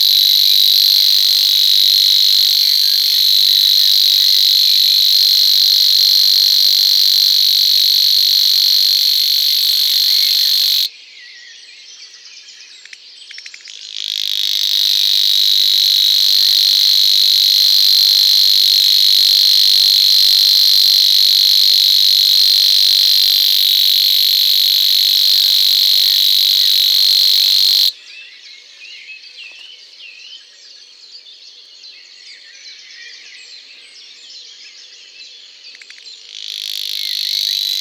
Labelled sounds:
Savi's Warbler (Locustella luscinioides)